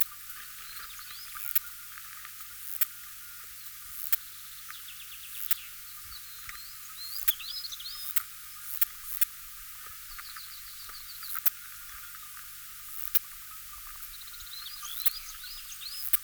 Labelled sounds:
Noble Bright Bush-cricket (Poecilimon nobilis)
- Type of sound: calling song
- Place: Lakonia, Taigetos, Weg zu Katafigion, Greece
- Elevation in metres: 1020
- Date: 1980-06-15